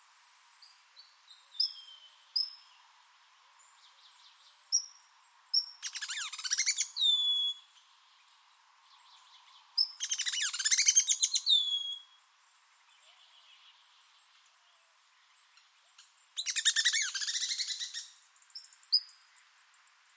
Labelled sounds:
Jamaican Becard (Pachyramphus niger)
- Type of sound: song
- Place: Wiltshire, Saint James Parish, Jamaica
- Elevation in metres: 280
- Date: 2016-03-11 08:30